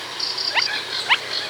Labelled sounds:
Little Crake (Zapornia parva)
- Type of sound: alarm call, call
- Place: Rogliano, Haute-Corse, Corse, France
- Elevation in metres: 0
- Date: 2019-04-06 07:00